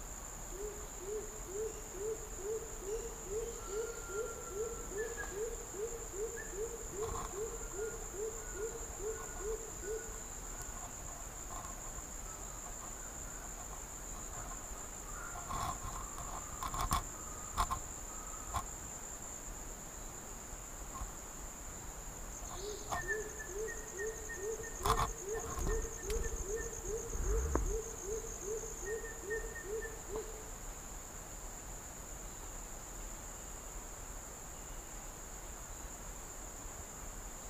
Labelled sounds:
Lemon Dove (Columba larvata)
- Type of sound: song